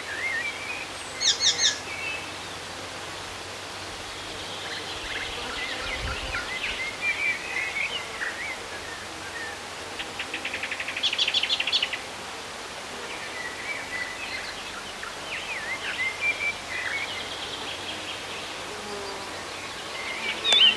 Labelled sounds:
Icterine Warbler (Hippolais icterina)
- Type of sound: song